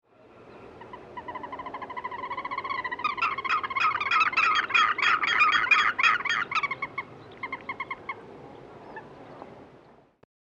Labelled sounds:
Andean Lapwing (Vanellus resplendens)
- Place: Laguna Patankas, Tarija, Bolivia
- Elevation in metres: 3800